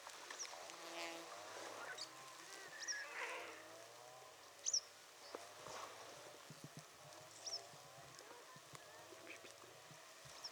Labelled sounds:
Western Yellow Wagtail (Motacilla flava)
- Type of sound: flight call
- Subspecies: leucocephala
- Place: Altanteel, Zereg, Khovd, Mongolia
- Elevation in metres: 1100
- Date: 2022-09-02 09:30